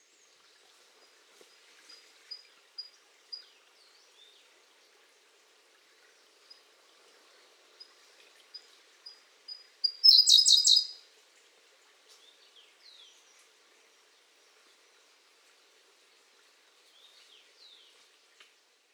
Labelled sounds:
Siberian Blue Robin (Larvivora cyane)
- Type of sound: song